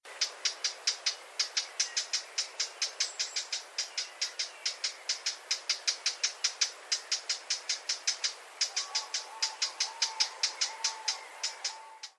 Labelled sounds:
Eurasian Blackcap (Sylvia atricapilla)
- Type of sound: alarm call
- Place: Janowo (near Zachy), Nidzica County, Warminsko-Mazurskie, Poland
- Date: 2012-06-14 17:00